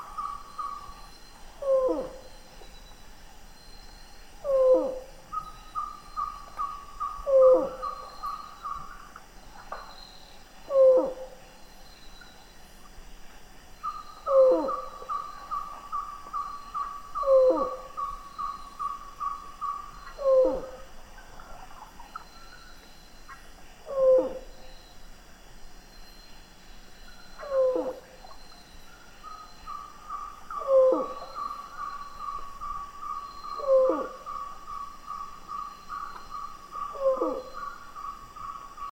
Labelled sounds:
Zigzag Heron (Zebrilus undulatus)
- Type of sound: song